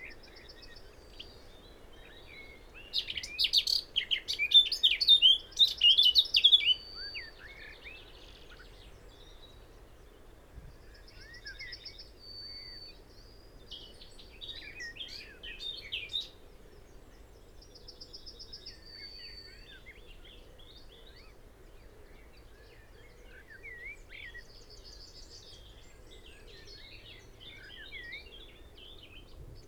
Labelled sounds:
Eurasian Blackcap (Sylvia atricapilla)